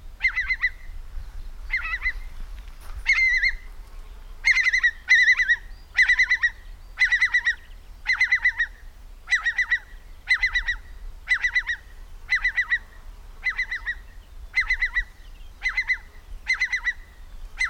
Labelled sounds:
Eurasian Curlew (Numenius arquata)
- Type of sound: alarm call